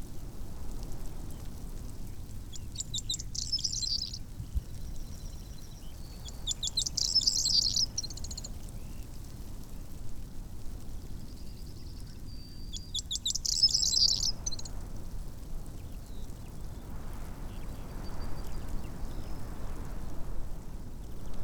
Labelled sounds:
Corn Bunting (Emberiza calandra)